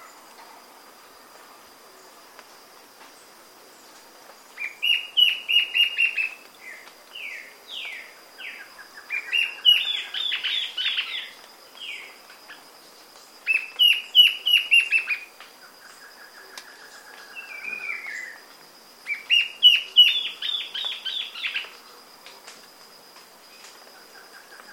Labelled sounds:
Parker's Antbird (Cercomacroides parkeri)
- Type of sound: song